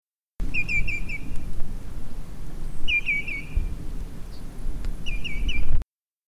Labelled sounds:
Common Greenshank (Tringa nebularia)
- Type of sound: call
- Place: Dußlingen, Baden-Württemberg, Germany
- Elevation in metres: 410
- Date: 2011-07-23 17:15
- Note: single bird flushed at a small pond